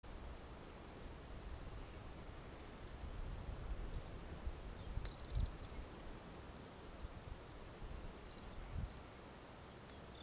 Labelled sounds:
Red-fronted Serin (Serinus pusillus)
- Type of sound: call, flight call
- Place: Lerik, Ardabil Province, Azerbaijan
- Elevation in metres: 2200
- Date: 2019-04-07 17:00